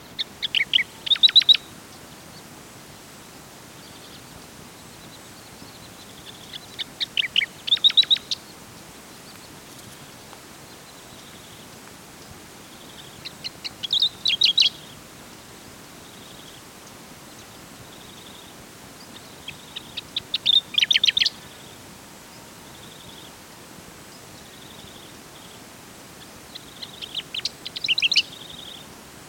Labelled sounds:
Striated Grassbird (Megalurus palustris)
- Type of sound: song
- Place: Thaton, Chiang Mai, Thailand
- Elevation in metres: 440
- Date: 1983-02-09 11:20